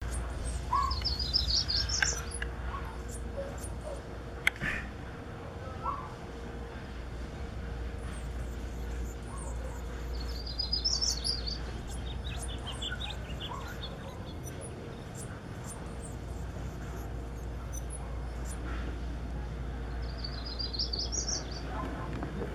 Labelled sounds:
Chestnut-sided Warbler (Setophaga pensylvanica)
- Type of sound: song
- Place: Pacifica, San Mateo County, California, United States
- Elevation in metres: 20
- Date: 2018-06-10 13:00